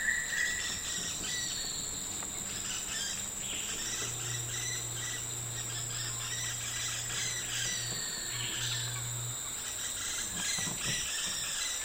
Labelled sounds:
Buff-necked Woodpecker (Meiglyptes tukki)
- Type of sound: call